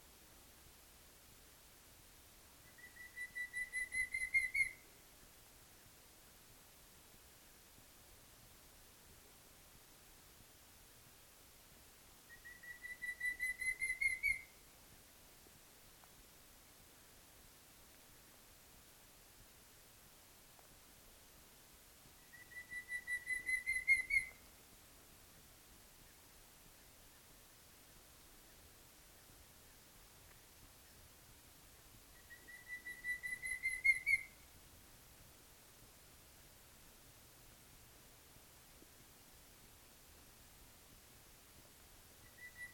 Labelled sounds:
Speckle-breasted Antpitta (Cryptopezus nattereri)
- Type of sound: song